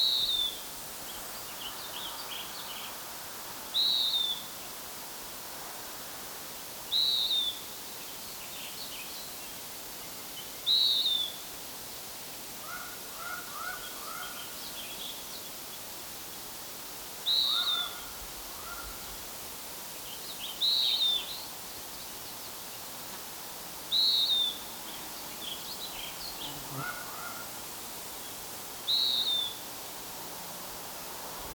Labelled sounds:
Western Wood Pewee (Contopus sordidulus)
- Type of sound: song